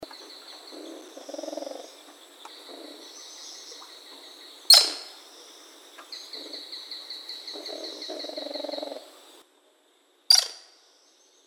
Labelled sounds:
Blue Coua (Coua caerulea)
- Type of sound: call
- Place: Hotel Feony'Ala, Perinet NP, Toamasina Prov., Madagascar
- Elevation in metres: 950
- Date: 2008-11-29 15:45
- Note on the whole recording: Calls and song (?) in response to playback